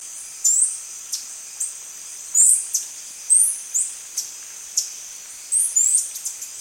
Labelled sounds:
Paradise Tanager (Tangara chilensis)
- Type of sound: call, song
- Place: Roura, Montagne des Chevaux, French Guiana
- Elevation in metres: 110
- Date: 2019-02-16 17:00